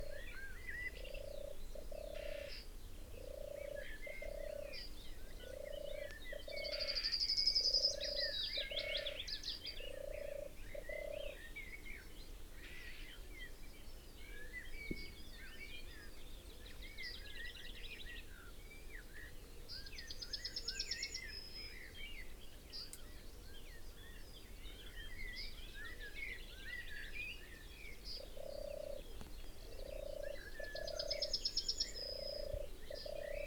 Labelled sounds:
European Turtle Dove (Streptopelia turtur)
- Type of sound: song
- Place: Ryedale District (near West Lutton), North Yorkshire, England, United Kingdom
- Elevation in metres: 100
- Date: 2018-06-09 05:42
- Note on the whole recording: Turtle dove song ... not filtered ... parabolic ... first time heard on my small patch in ten plus years